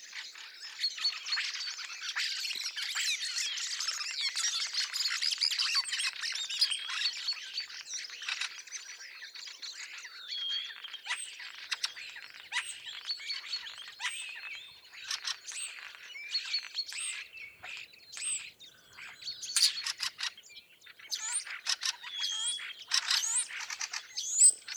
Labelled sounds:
Common Starling (Sturnus vulgaris)
- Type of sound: song